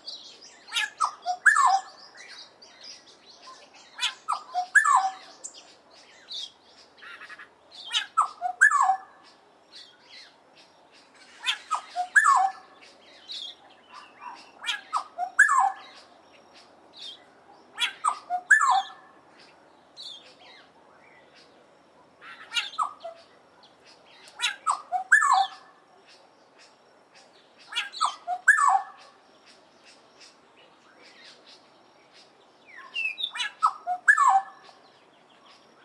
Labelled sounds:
Black-headed Oriole (Oriolus larvatus)
- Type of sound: song